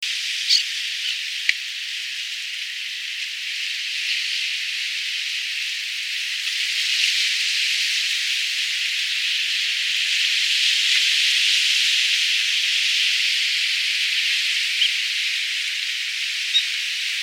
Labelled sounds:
Surfbird (Calidris virgata)
- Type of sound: call
- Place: Seaside Cove, Clatsop County, Oregon, United States
- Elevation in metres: 0
- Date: 2018-12-02 13:35